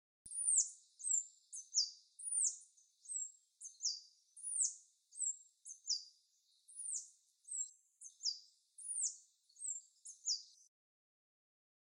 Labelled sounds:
Perija Brushfinch (Arremon perijanus)
- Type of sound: song
- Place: Serranía del Perijá, Colombia
- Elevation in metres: 1900
- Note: Perija Brush-Finch. cut id: AMC204b